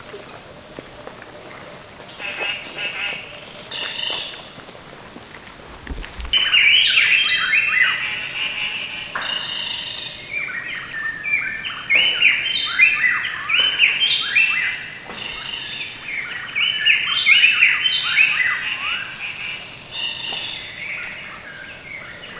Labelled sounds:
Balicassiao (Dicrurus balicassius)
- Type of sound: call, song
- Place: Mount Makiling, Luzon, Philippines
- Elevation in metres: 1000
- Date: 2016-02-21 10:30